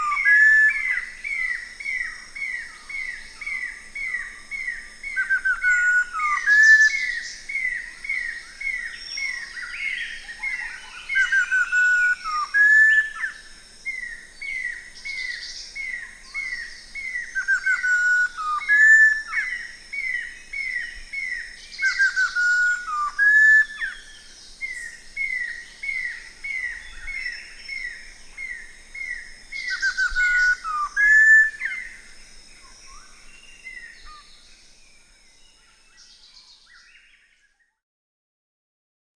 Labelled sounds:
Black-throated Wren-Babbler (Turdinus atrigularis)
- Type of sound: song